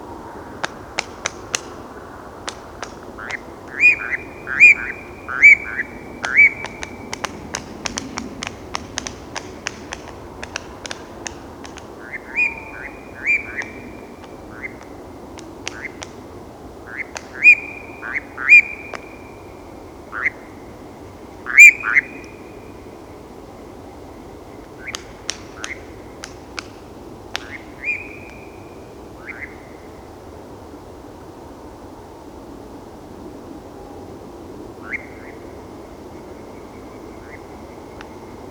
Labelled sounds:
European Nightjar (Caprimulgus europaeus)
- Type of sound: flight call, nocturnal flight call, song
- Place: Forêt de Sénart (near Montgeron), Essonne, Île-de-France, France
- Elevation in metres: 90
- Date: 2021-05-11 23:58
- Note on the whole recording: Mostly a pair (but at a moment a third one). Calls, wing beats and song